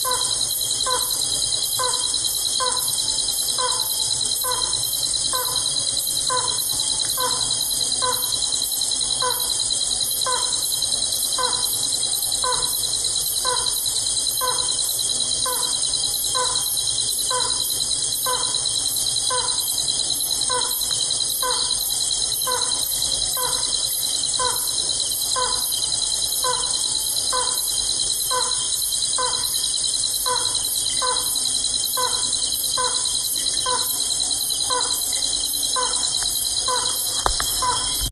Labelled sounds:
Slaty-legged Crake (Rallina eurizonoides)